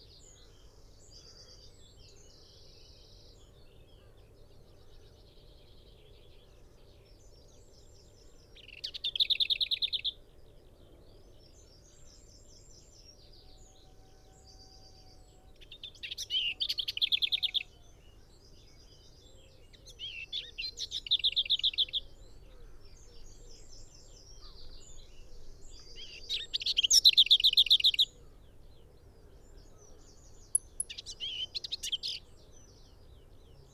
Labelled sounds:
Lesser Whitethroat (Curruca curruca)
- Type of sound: song